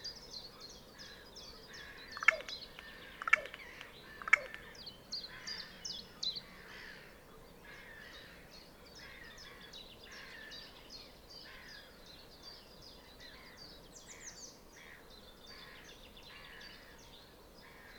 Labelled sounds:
Carrion Crow (Corvus corone)
- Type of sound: song